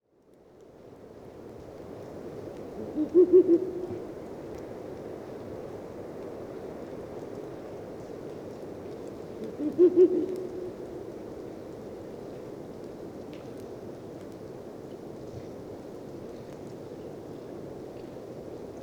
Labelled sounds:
Ural Owl (Strix uralensis)
- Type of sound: song
- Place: Falun, Falun Municipality, Dalarnas län, Sweden
- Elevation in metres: 110
- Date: 2021-02-20 20:30
- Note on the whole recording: Undisclosed location